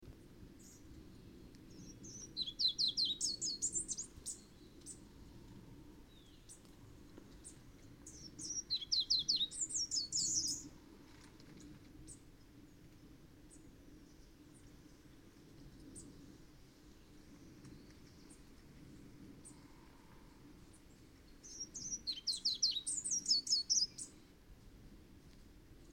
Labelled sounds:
Red Warbler (Cardellina rubra)
- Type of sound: call, song
- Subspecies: rubra
- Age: adult
- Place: Cañada de León, Santa Catarina Ixtepeji, Oaxaca, Mexico
- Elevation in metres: 2900
- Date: 2021-12-20 09:00